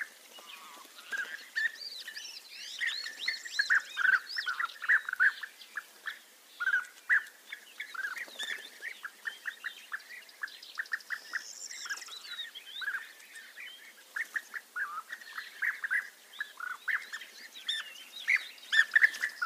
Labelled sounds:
European Bee-eater (Merops apiaster)